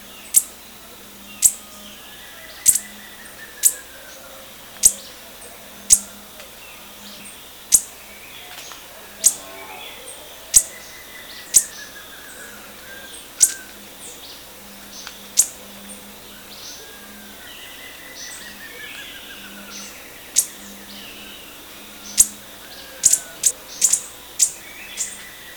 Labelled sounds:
Greenish Puffleg (Haplophaedia aureliae)
- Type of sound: flight call
- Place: Bremen-Buenos Aires, Vereda Cruces, Filandia, Quindío, Colombia
- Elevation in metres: 1930
- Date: 2008-02-06 06:20
- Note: ID accurancy: 100%. Habitat: Understory of low montane forest. Weather: Sunny and clear sky. Code: OHM023A_0621 Haplophaedia aureliae. Equipment: Marantz PMD 222 with Sennheiser ME 66, TDK 60 SA-II